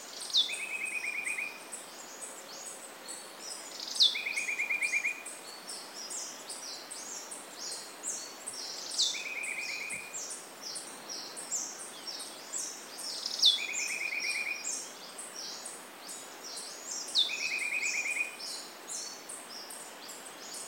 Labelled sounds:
White-breasted Wood Wren (Henicorhina leucosticta)
- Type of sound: song